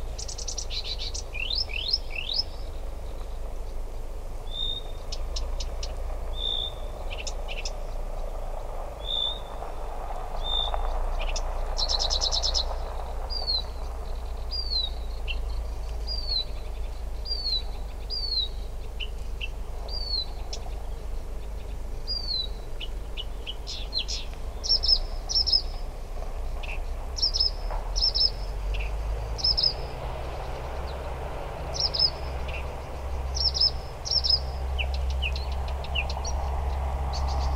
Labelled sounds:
Blyth's Reed Warbler (Acrocephalus dumetorum)